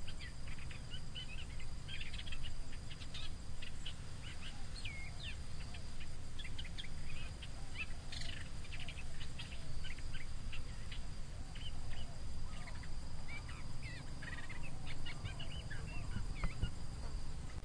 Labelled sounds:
Thick-billed Warbler (Arundinax aedon)
- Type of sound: song